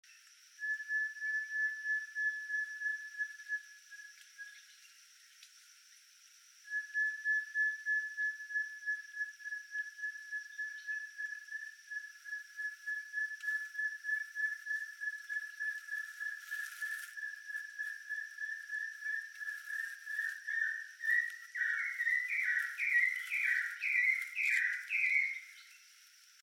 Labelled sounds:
Green-legged Partridge (Tropicoperdix chloropus)
- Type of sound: song
- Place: Kaeng Krachan National Park, Thailand
- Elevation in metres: 100
- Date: 2017-03-13 13:30